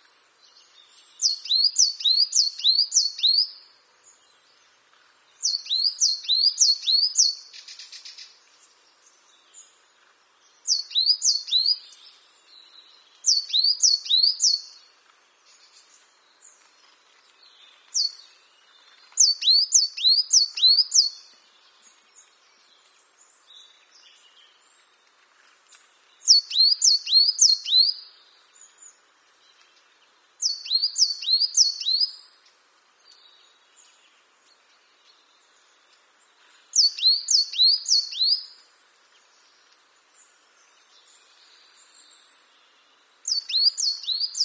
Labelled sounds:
Coal Tit (Periparus ater)
- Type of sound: song